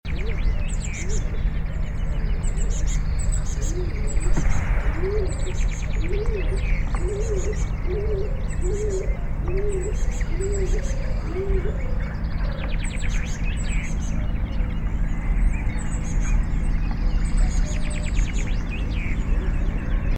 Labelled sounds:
Stock Dove (Columba oenas)
- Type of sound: song
- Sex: male
- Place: São Miguel (near São Miguel de Vilar de Perdizes), Montalegre, Vila Real, Portugal
- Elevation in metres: 750
- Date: 2017-05-07 06:30